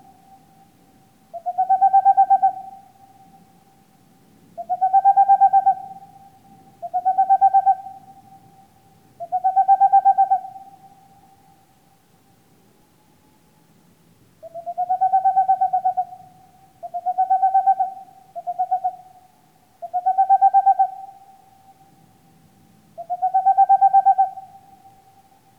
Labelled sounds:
Boreal Owl (Aegolius funereus)
- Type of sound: song